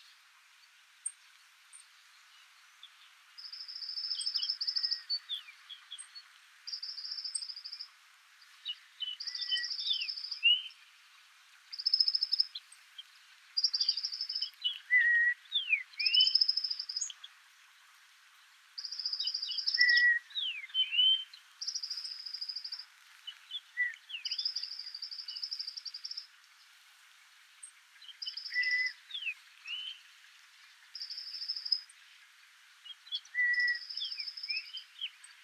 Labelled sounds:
Plain Prinia (Prinia inornata)
- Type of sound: song